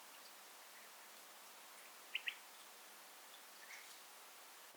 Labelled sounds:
Common Quail (Coturnix coturnix)
- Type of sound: flight call, nocturnal flight call
- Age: adult
- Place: Ida Gerhard, Netherlands
- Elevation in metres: 10
- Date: 2021-05-09 03:44